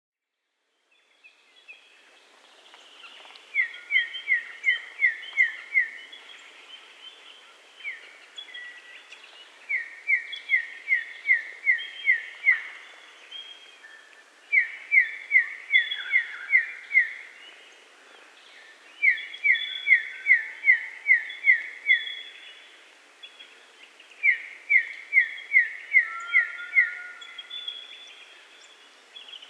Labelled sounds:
White-naped Honeyeater (Melithreptus lunatus)
- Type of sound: call
- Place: Mummel Gulf National Park, New South Wales, Australia
- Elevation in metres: 1200
- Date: 2020-06-25 07:30